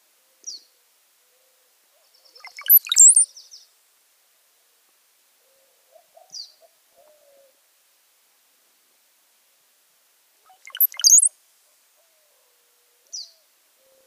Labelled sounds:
Brown-headed Cowbird (Molothrus ater)
- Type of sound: song